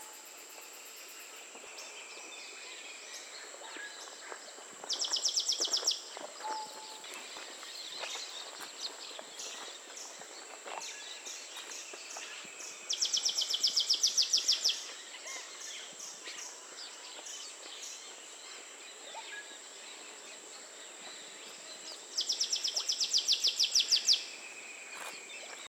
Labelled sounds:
Pale-eyed Blackbird (Agelasticus xanthophthalmus)
- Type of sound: song